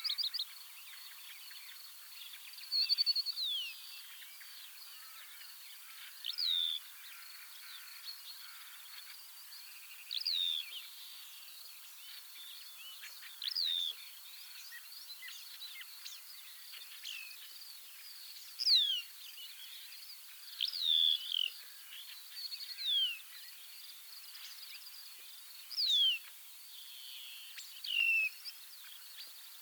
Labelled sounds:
Eurasian Skylark (Alauda arvensis)